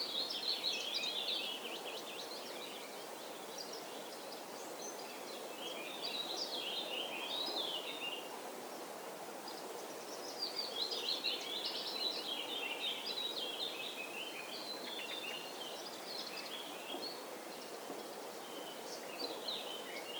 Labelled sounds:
Eurasian Blackcap (Sylvia atricapilla)